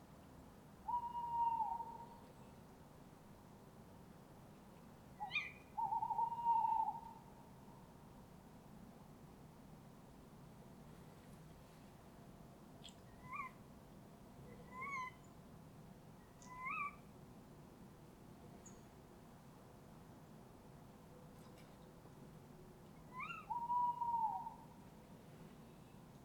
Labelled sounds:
Tawny Owl (Strix aluco)
- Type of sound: call, duet, song
- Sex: female, male
- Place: Oder-Spree (near Grünheide (Mark)), Brandenburg, Germany
- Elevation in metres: 40
- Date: 2021-09-27 05:07
- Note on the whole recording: Male and female sing/ call on opposite banks of the lake, disturbance at 33 s relates to splash of water